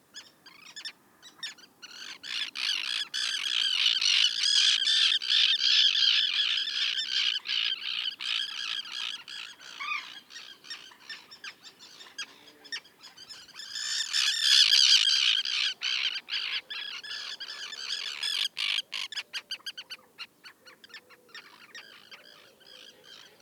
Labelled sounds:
Common Tern (Sterna hirundo)
- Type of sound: flight call